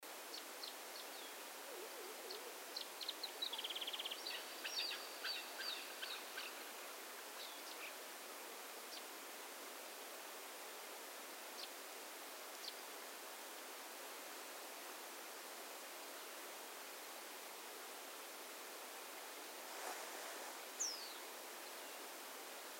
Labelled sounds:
Philby's Partridge (Alectoris philbyi)
- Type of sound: call
- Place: Tanomah, Aseer Province, Saudi Arabia
- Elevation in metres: 2400
- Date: 2014-01-24 18:00
- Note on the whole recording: Nice covey of eight birds walking up the mountain to roost after having been feeding in the arable field along the road